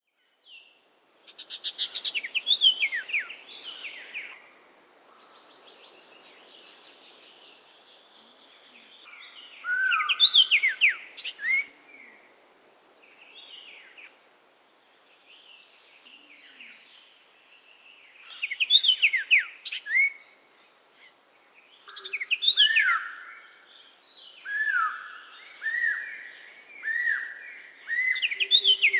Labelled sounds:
Common Iora (Aegithina tiphia)
- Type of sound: call, song
- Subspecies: aequanimis
- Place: St. Paul's Subterranean national park, Palawan, Philippines
- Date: 1985-04-04 07:30